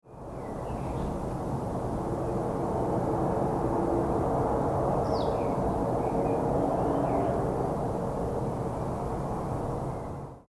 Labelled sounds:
Eurasian Skylark (Alauda arvensis)
- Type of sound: nocturnal flight call
- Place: Pihlajamäki, Helsinki, Uusimaa, Finland
- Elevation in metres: 40
- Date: 2020-03-19 03:51